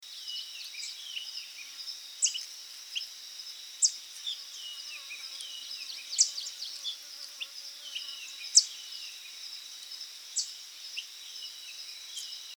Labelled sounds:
Grey Waxbill (Glaucestrilda perreini)
- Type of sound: call
- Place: Mutinondo Wilderness area, Northern Province, Zambia
- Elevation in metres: 1500
- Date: 2020-11-29